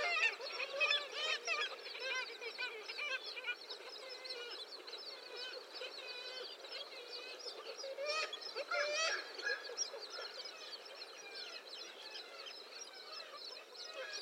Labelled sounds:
Black-legged Kittiwake (Rissa tridactyla)
- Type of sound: call